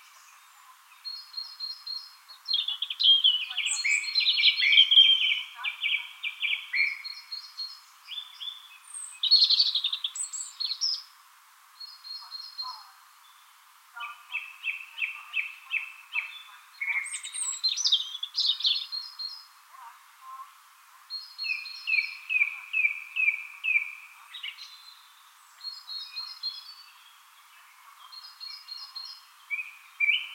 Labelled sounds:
Song Thrush (Turdus philomelos)
- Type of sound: song